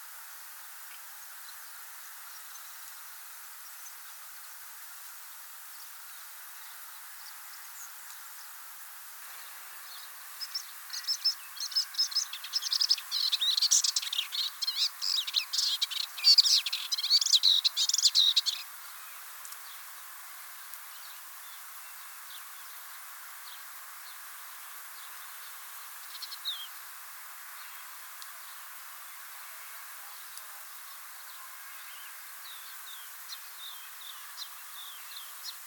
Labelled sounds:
Melodious Warbler (Hippolais polyglotta)